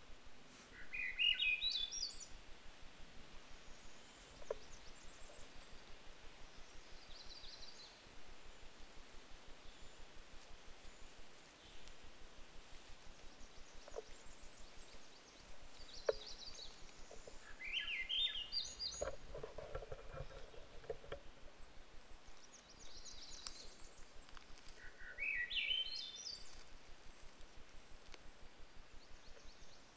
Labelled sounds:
Swainson's Thrush (Catharus ustulatus)
- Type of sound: song